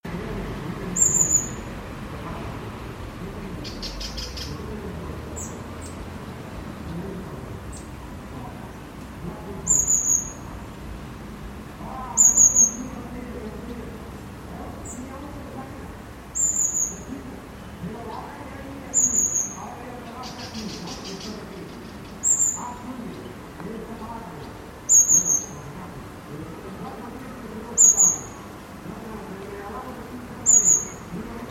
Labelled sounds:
Long-tailed Tit (Aegithalos caudatus)
- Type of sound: call
- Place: El Barcelonès (near Barcelona), Barcelona, Catalunya, Spain
- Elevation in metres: 80
- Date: 2016-09-26 14:00
- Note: Single Long-tailed Tit calling from thick scrub while feeding